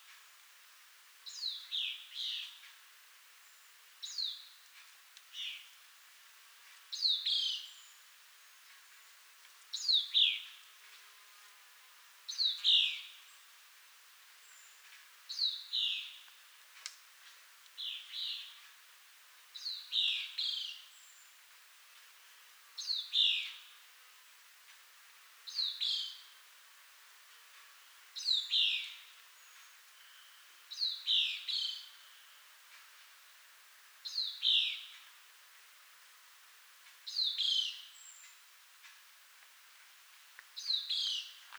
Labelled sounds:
Hooded Grosbeak (Hesperiphona abeillei)